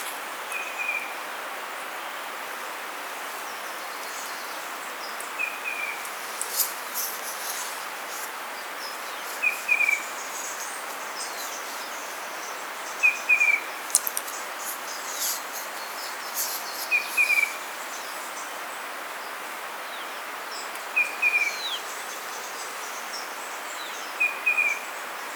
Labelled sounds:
Equatorial Antpitta (Grallaria saturata)
- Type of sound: song
- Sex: male
- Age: adult
- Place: Guango Lodge, Napo, Ecuador
- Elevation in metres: 2700
- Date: 2022-02-11 09:00
- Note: Tascam DR-05 Audacity Formally Rufous Antpitta